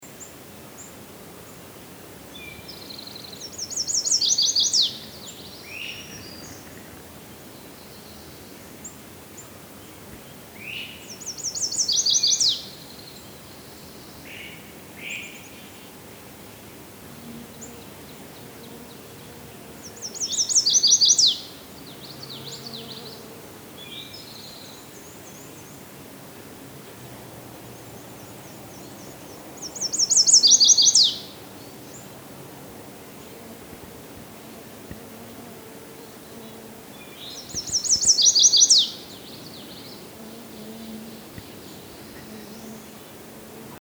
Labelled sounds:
Chestnut-sided Warbler (Setophaga pensylvanica)
- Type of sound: song
- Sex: male
- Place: Lancy Brook Wetlands Brookline / Mason, Hillsborough County, New Hampshire, United States
- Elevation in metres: 120
- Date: 2018-05-12 12:00